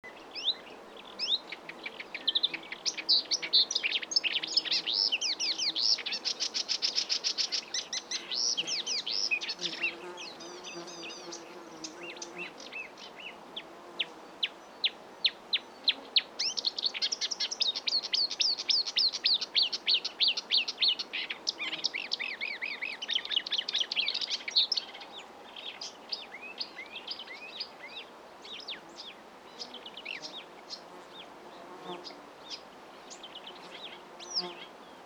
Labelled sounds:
Marsh Warbler (Acrocephalus palustris)
- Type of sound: song
- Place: Bagno Całowanie - Mazowiecki Park Krajobrazowy, Poland
- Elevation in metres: 98
- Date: 2012-05-27 08:06